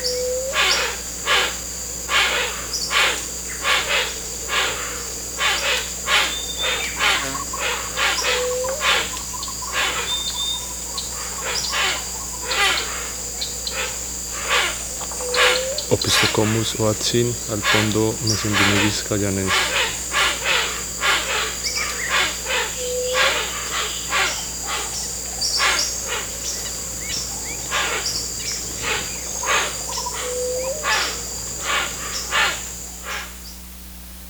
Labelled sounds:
Hoatzin (Opisthocomus hoazin)